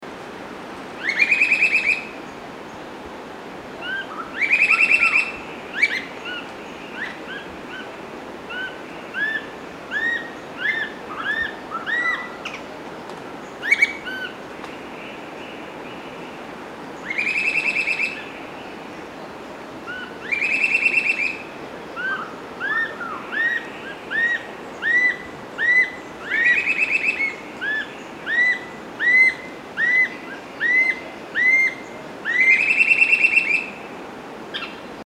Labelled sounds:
Grey-hooded Attila (Attila rufus)
- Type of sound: call, song
- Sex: male
- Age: adult
- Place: Caraguatatuba, São Paulo, Brazil
- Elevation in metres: 700
- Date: 2021-08-26 07:00